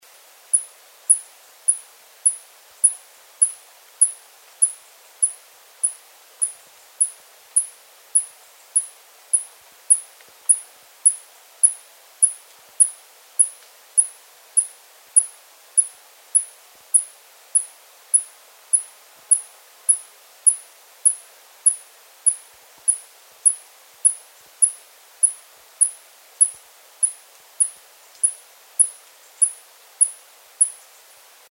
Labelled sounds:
Speckled Hummingbird (Adelomyia melanogenys)
- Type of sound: song?
- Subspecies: maculata
- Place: Tandayapa Valley, Pichincha, Ecuador
- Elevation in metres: 2160
- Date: 2001-02-12 10:30